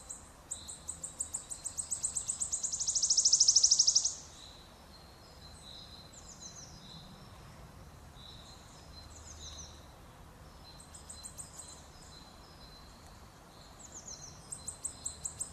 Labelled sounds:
Wood Warbler (Phylloscopus sibilatrix)